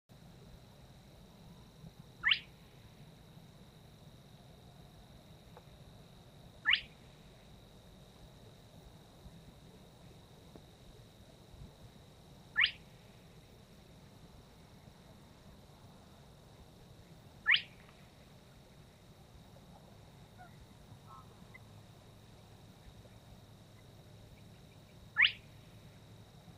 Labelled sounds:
Spotted Crake (Porzana porzana)
- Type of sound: song
- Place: Oder-Spree (near Storkow (Mark)), Brandenburg, Germany
- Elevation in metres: 30
- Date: 2018-04-28 03:57